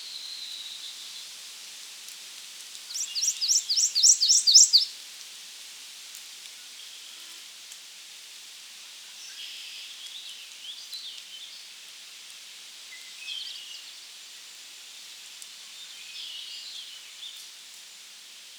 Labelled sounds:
Prothonotary Warbler (Protonotaria citrea)
- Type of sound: song